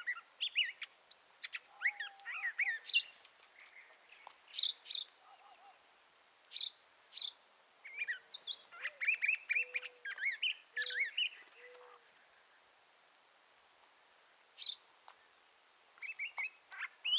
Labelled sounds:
Curve-billed Thrasher (Toxostoma curvirostre)
- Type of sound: song